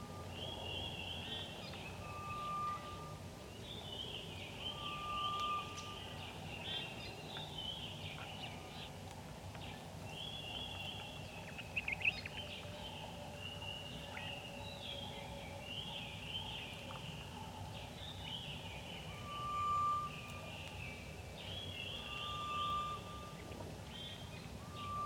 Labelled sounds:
Grey-headed Bushshrike (Malaconotus blanchoti)
- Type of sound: call